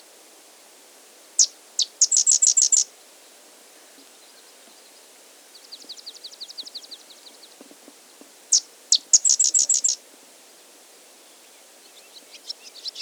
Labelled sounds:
Sedge Wren (Cistothorus stellaris)
- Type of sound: song